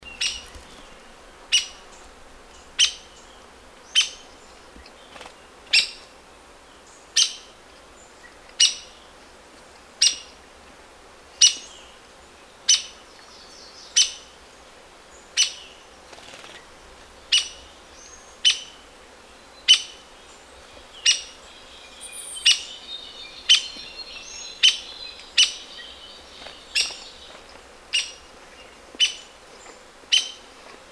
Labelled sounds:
Hairy Woodpecker (Leuconotopicus villosus)
- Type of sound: call
- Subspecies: sanctorum
- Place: Los Tarrales, Guatemala
- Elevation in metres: 2100
- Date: 2013-03-08 07:30